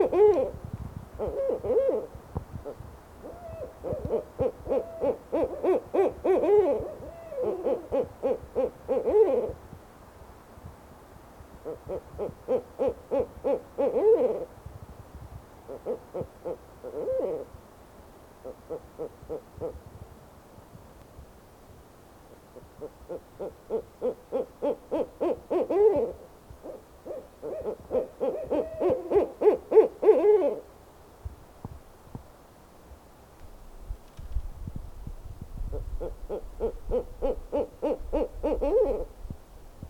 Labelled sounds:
Barred Owl (Strix varia)
- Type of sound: A duet performing a sort of territorial song/call. Not the typical WHO COOKS FOR
- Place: Bozeman, Gallatin County, Montana, United States
- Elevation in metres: 1700
- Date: 2015-03-06 21:00
- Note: One shortened interval and some ambient noises removed. Thick Spruce/fir woods, birds changed position once, but were set about 20' up in the canopy. Female only vocalized in response to the male. Rare for location